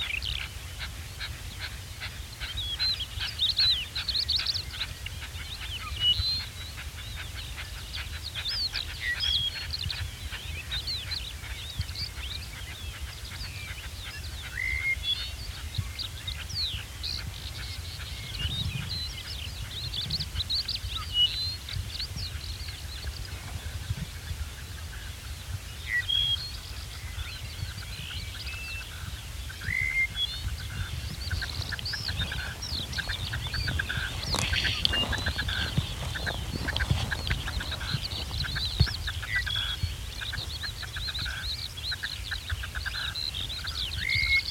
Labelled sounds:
Dupont's Lark (Chersophilus duponti)
- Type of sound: song